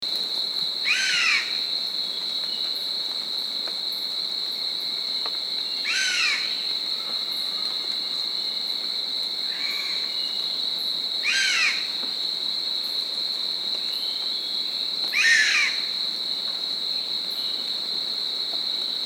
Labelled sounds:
Lidth's Jay (Garrulus lidthi)
- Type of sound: call
- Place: Yuwandake area, Amami Island, Japan
- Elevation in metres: 550
- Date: 2013-06-16 05:40
- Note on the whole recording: Same bird(s) as on XC155886